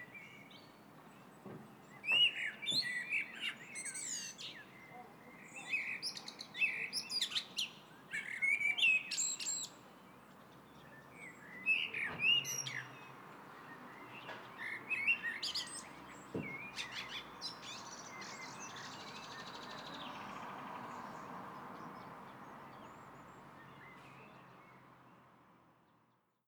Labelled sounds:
Common Blackbird (Turdus merula)
- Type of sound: song